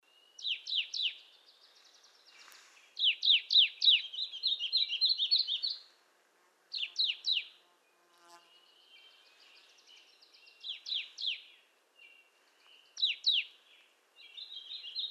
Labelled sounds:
Olive Warbler (Peucedramus taeniatus)
- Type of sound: call, song
- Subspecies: arizonae
- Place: Mesa El Campanero, Yécora, Sonora, Mexico
- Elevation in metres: 2100
- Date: 2018-05-16 09:27
- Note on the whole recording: one-year-old male (or = female plumaged) individual no 2 recorded on this date (no 1 XC451117 ); different individual from recorded earlier; female-plumaged bird believed to be a one-year-old male